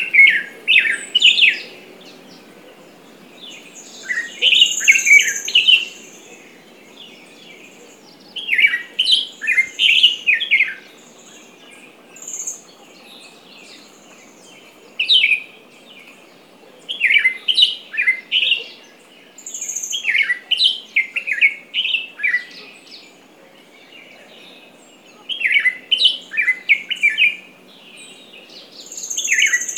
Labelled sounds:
Red-whiskered Bulbul (Pycnonotus jocosus)
- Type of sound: song